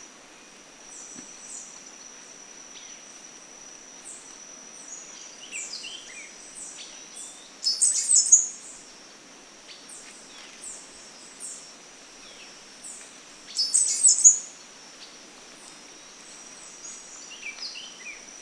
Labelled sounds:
Sooty Grassquit (Asemospiza fuliginosa)
- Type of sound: canto